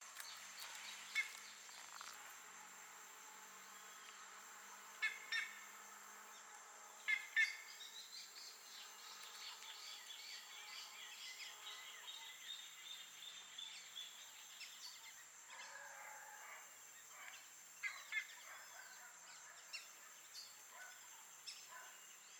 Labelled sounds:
Buff-necked Ibis (Theristicus caudatus)
- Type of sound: flight call
- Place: Hotel Fazenda Mato Grosso, Coxipo, Mato Grosso, Brazil
- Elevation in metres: 160
- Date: 2017-04-01 13:00